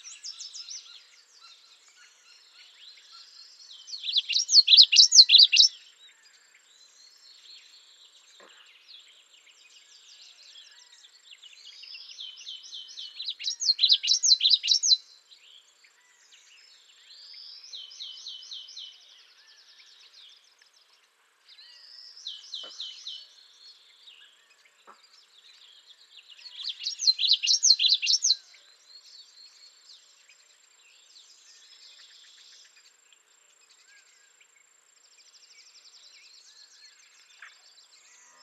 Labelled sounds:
Common Yellowthroat (Geothlypis trichas)
- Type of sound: song